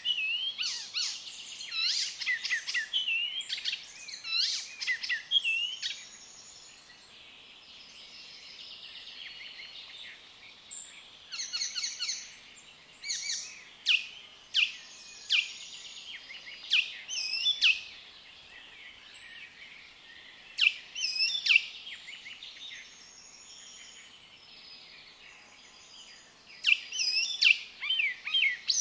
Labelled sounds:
Icterine Warbler (Hippolais icterina)
- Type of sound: song